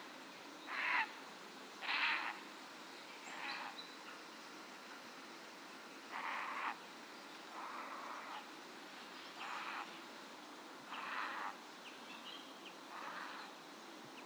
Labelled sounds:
Grey Heron (Ardea cinerea)
- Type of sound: alarm call, flight call
- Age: adult
- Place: Dourmeur, France
- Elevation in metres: 20
- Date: 2023-12-15 12:00
- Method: in the hand